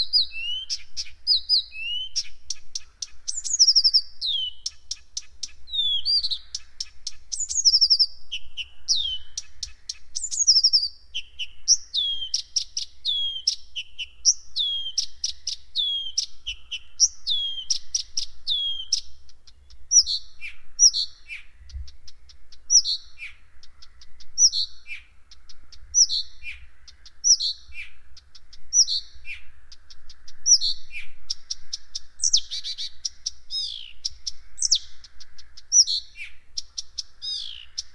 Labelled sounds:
Blyth's Reed Warbler (Acrocephalus dumetorum)